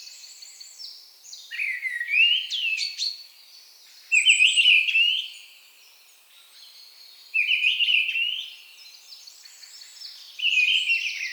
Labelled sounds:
Mistle Thrush (Turdus viscivorus)
- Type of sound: song